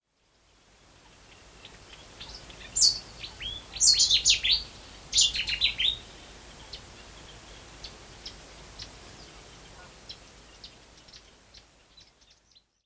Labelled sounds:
Cetti's Warbler (Cettia cetti)
- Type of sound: song
- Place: Isle of Wight (near Bembridge), Isle of Wight, England, United Kingdom
- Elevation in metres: 0
- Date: 2020-05-27 05:00